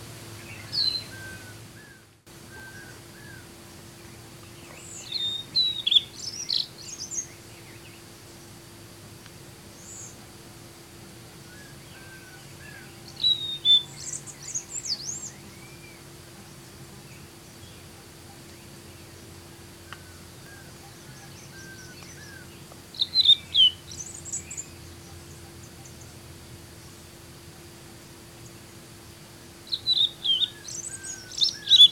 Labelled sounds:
Andean Slaty Thrush (Turdus nigriceps)